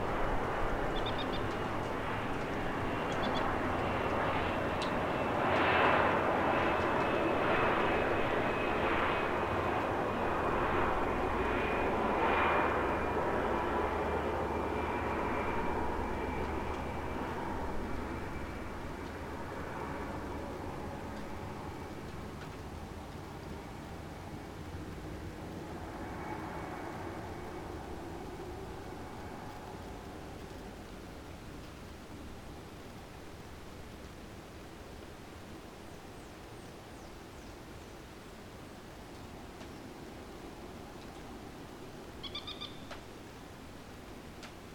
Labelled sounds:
Common Moorhen (Gallinula chloropus)
- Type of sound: nocturnal flight call
- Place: Great Britain (near London), Greater London, England, United Kingdom
- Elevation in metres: 70
- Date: 2021-03-03 22:45